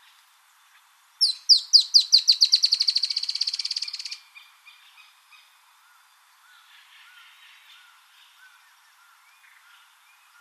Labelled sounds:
Dusky-tailed Antbird (Drymophila malura)
- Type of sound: song
- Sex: male
- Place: Parque Estadual Intervales, SP, Brazil
- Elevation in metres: 800
- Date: 2016-09-10 11:00